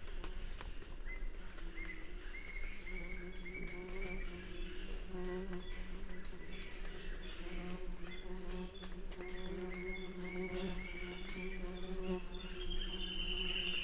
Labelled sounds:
White-browed Antbird (Myrmoborus leucophrys)
- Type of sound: song